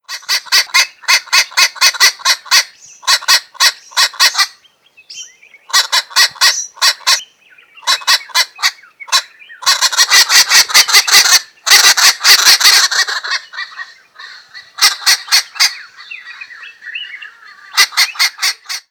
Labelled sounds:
Arrow-marked Babbler (Turdoides jardineii)
- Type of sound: call
- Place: Rustenburg, Bojanala, North West, South Africa
- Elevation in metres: 1600
- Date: 2019-04-25 06:30
- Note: Flock calling from tree then they fly away